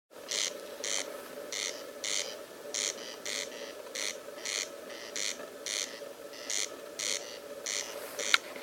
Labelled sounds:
Corn Crake (Crex crex)
- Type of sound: song
- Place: Solkær enge, Kolding Municipality, Region Syddanmark, Denmark
- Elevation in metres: 0
- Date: 2011-06-20